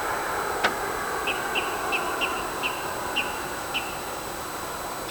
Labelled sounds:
Water Rail (Rallus aquaticus)
- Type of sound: nocturnal flight call
- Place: Hov, Uppsala, Uppsala län, Sweden
- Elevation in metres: 30
- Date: 2021-05-14 01:44